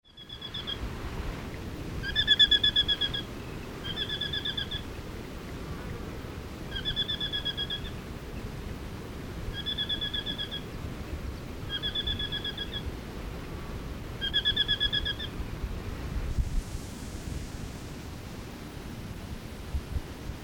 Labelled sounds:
Paramo Tapaculo (Scytalopus opacus)
- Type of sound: call
- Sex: male
- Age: adult
- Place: Carchi: Cerro Mongus, Ecuador
- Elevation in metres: 3550
- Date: 1992-03-22
- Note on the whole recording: Collected (ZMUC 80122). Tape ref. XLVIIIA 69-72, 76-79, -82